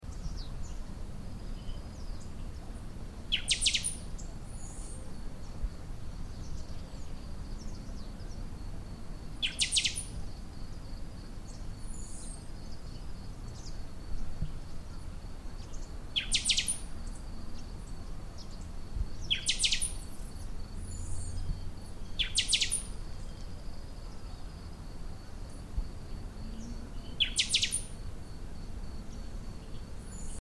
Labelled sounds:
Buffy-fronted Seedeater (Sporophila frontalis)
- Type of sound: song
- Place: Morro da Turquia, Pomerode, Santa Catarina, Brazil
- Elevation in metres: 400
- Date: 2008-08-24